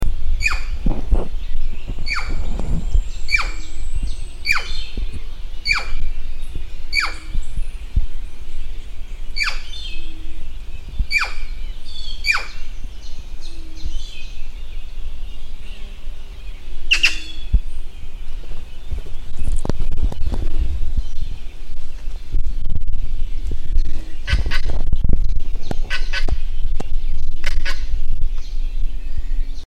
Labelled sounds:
Plush-crested Jay (Cyanocorax chrysops)
- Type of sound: call
- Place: Calilegua NP, Jujuy, Argentina
- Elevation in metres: 1700
- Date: 2004-11-19 10:30
- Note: Three different calls on the same recording!